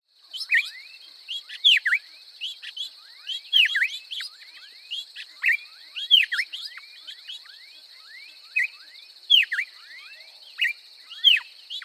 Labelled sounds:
Yellow-tinted Honeyeater (Ptilotula flavescens)
- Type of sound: dawn song
- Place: Georgetown, Etheridge Shire, Queensland, Australia
- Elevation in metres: 260
- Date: 2022-02-02 06:00